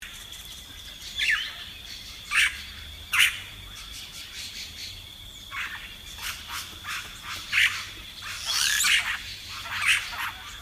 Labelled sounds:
Red-rumped Cacique (Cacicus haemorrhous)
- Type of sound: call
- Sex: female, male
- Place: Parque Provincial Cruce Caballero, San Pedro, Misiones, Argentina
- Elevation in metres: 650
- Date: 2016-12-05 06:00
- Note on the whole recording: About 20+ birds attending nest colony in a palm tree in a grassy park about 20ft away.. Amplified with Audacity